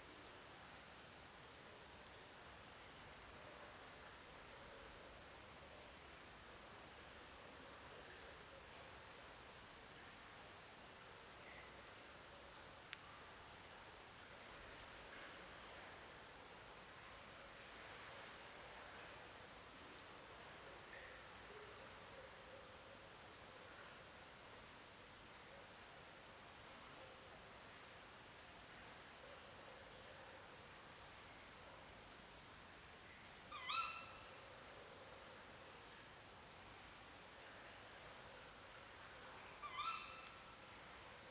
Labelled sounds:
Tawny Owl (Strix aluco)